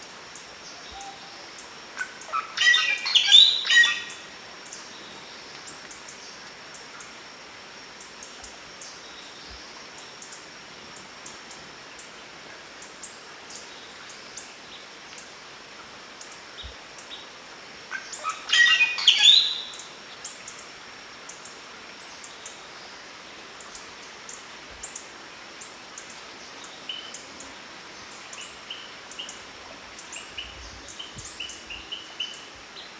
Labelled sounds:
Golden-tufted Mountain Grackle (Macroagelaius imthurni)
- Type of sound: song